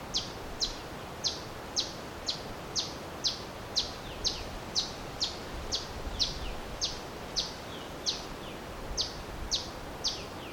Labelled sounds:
Common Bush Tanager (Chlorospingus flavopectus)